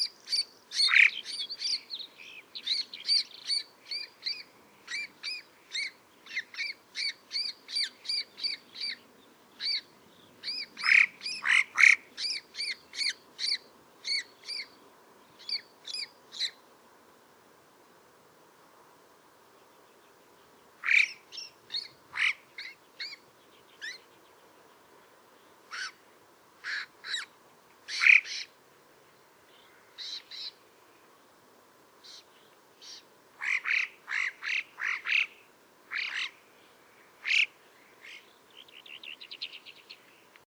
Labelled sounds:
Alpine Chough (Pyrrhocorax graculus)
- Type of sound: call